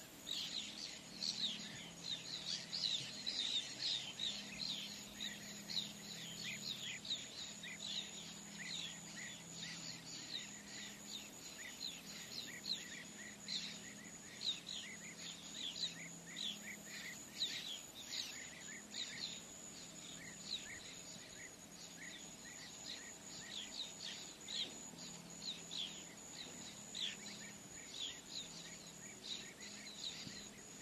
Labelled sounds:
Whiskered Tern (Chlidonias hybrida)